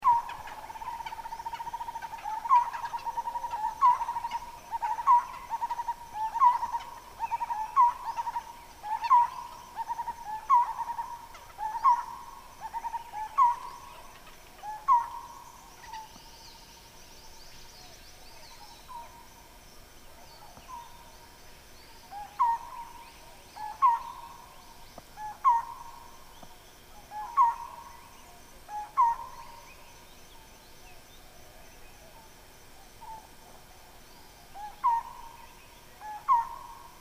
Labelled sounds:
Lineated Barbet (Psilopogon lineatus)
- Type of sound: call, song
- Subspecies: hodgsoni
- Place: Sorng Rokavorn Community Forest, Oddar Meanchey Province, Cambodia
- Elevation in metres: 60
- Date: 2010-11-27 06:55